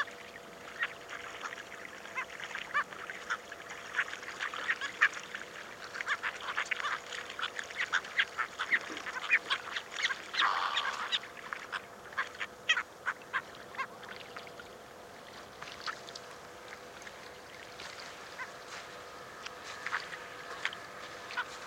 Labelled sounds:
Slender-billed Gull (Chroicocephalus genei)
- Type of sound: call